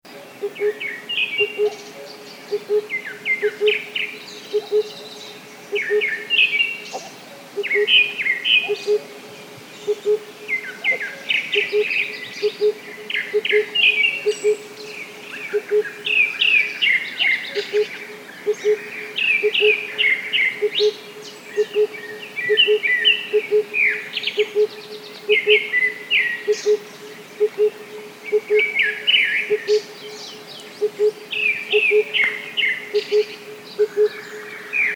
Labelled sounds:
Oriental Cuckoo (Cuculus optatus)
- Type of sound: song
- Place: Maoershan (nr Forest Research Station), Heilongjiang Province, China
- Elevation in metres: 360
- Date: 2012-07-13 04:10
- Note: This is part of the exact same recording as XC114544 (Pale Thrush)